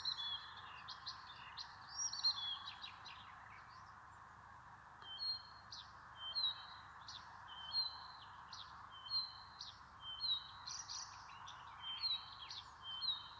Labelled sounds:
Blyth's Reed Warbler (Acrocephalus dumetorum)
- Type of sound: song